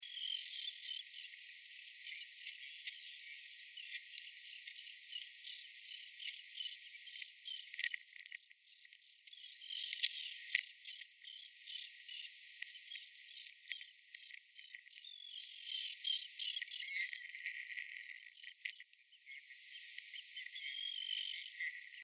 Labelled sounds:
Common Tern (Sterna hirundo)
- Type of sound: flight call
- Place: Offshore Chennai Coast, India
- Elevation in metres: 0
- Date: 2014-09-13 16:30
- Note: Was the recording modified significantly? Yes, call filtered to remove wind. Habitat: 25 NM offShore Chennai Coast Behavior: Two individuals chasing each other